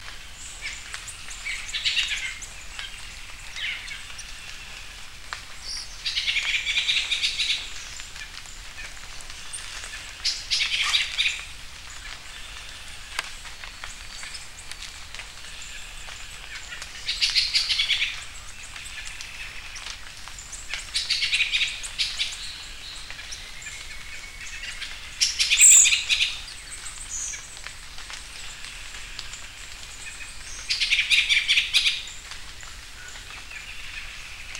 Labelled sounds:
Red-crowned Ant Tanager (Habia rubica)
- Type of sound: ID certainty 100%. (Archiv. tape 322 side B track 45 seq. B)